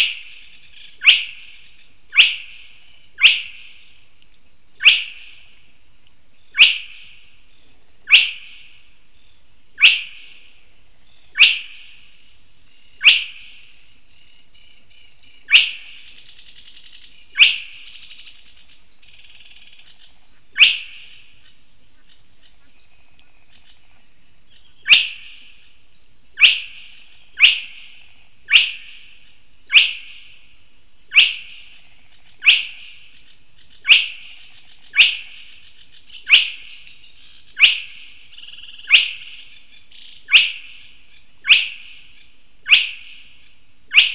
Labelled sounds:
Spotted Crake (Porzana porzana)
- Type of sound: song